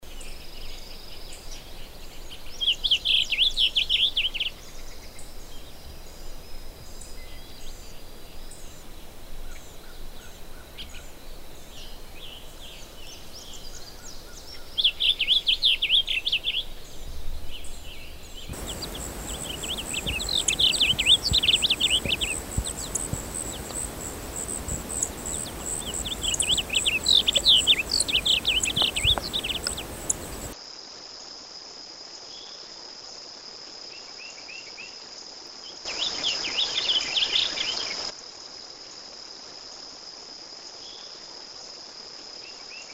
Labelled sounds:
Blue Grosbeak (Passerina caerulea)
- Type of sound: song
- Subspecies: caerulea
- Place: Ninemile Cross Rd, Roane co, Tennessee, United States
- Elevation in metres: 125
- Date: 2008-06-17